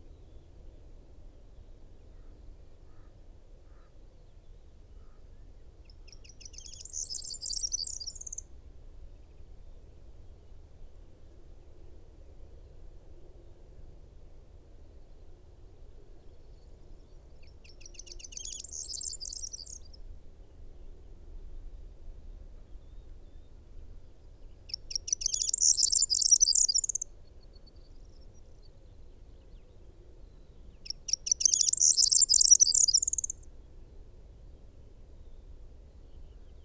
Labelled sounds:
Corn Bunting (Emberiza calandra)
- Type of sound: song